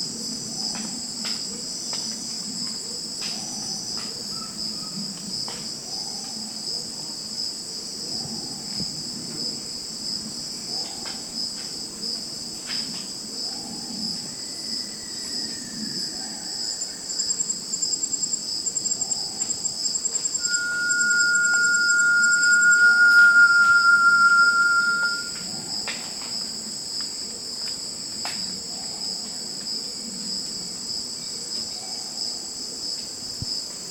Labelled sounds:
Brazilian Tinamou (Crypturellus strigulosus)
- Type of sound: song